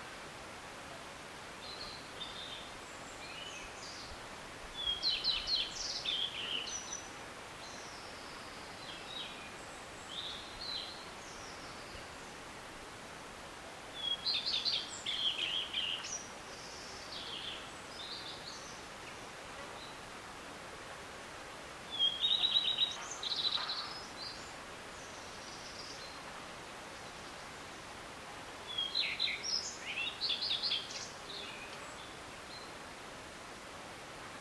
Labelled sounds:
Common Redstart (Phoenicurus phoenicurus)
- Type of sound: song